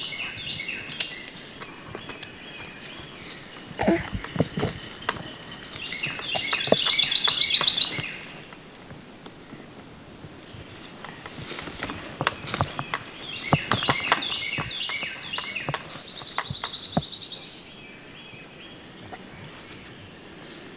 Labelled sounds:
Pine Warbler (Setophaga pinus)
- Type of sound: song